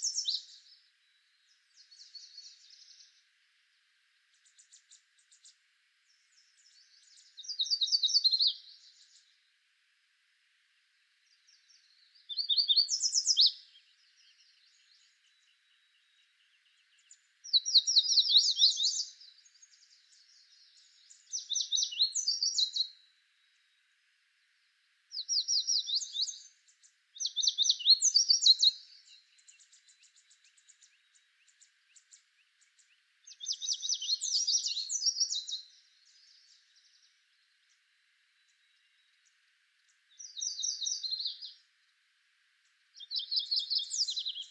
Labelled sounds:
American Yellow Warbler (Setophaga aestiva)